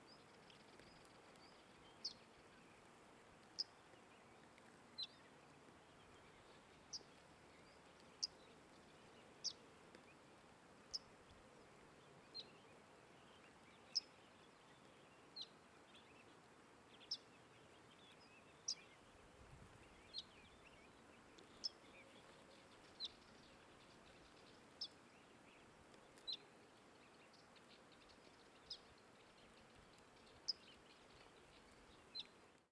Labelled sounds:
Cretzschmar's Bunting (Emberiza caesia)
- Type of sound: call